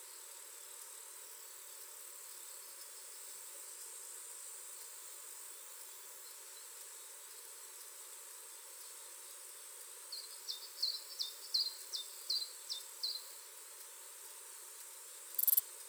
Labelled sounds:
Common Chiffchaff (Phylloscopus collybita)